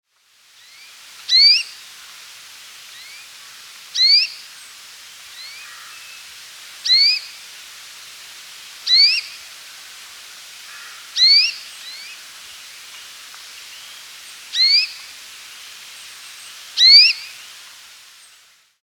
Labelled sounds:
Pink-browed Rosefinch (Carpodacus rodochroa)
- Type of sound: call
- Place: Shogran, Pakistan
- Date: 2005-07-22